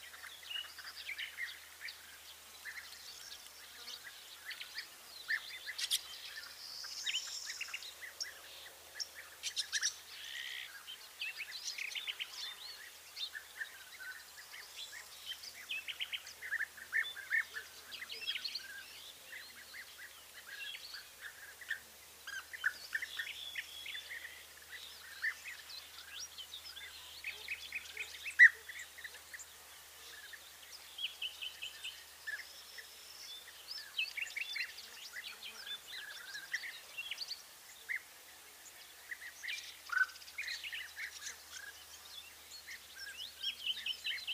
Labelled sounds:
European Bee-eater (Merops apiaster)